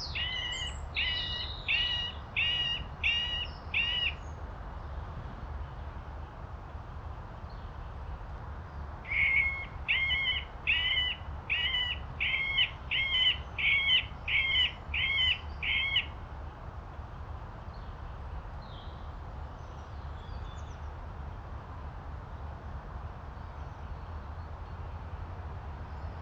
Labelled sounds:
Middle Spotted Woodpecker (Dendrocoptes medius)
- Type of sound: song